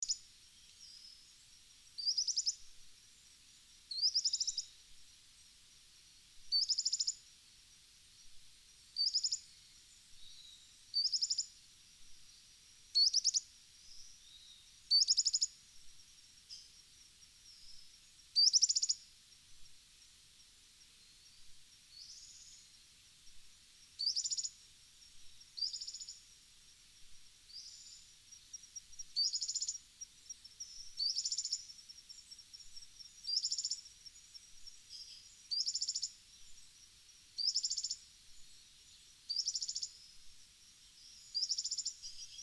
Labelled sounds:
White-lored Tyrannulet (Ornithion inerme)
- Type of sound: song
- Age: adult
- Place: Fazenda Rio Vermelho, Rio Bonito, RJ, Brazil
- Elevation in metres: 80
- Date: 2019-10-20 06:53